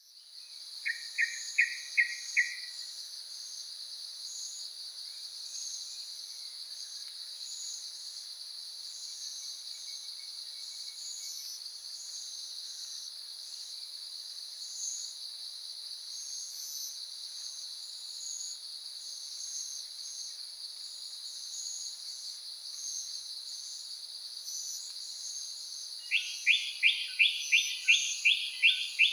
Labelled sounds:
Greater Racket-tailed Drongo (Dicrurus paradiseus)
- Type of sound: song
- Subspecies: paradiseus
- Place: Don Khon, Champasak, Laos
- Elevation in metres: 80
- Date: 2020-10-07 06:30
- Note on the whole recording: Same bird as XC595618